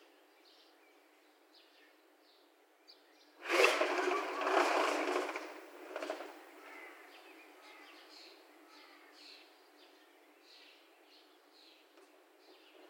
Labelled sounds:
House Sparrow (Passer domesticus)